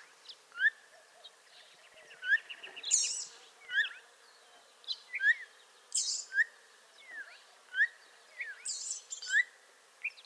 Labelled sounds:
Phainopepla (Phainopepla nitens)